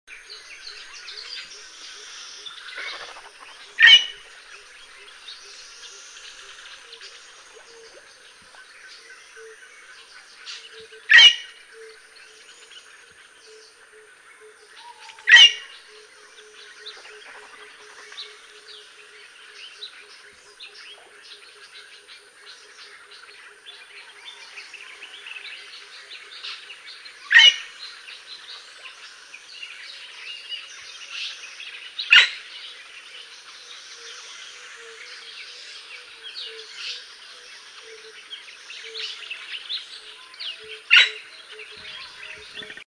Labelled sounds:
Splendid Starling (Lamprotornis splendidus)
- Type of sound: call
- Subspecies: chrysonotis
- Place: feeder road to Sushen Forest, Ghana
- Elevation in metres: 135
- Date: 2016-01-17 08:04
- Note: One of two birds calling